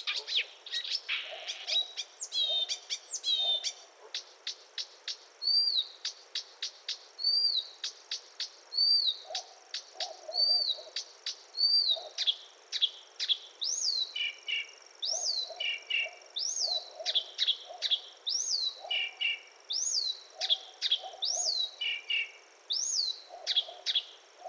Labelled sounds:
Blyth's Reed Warbler (Acrocephalus dumetorum)
- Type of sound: song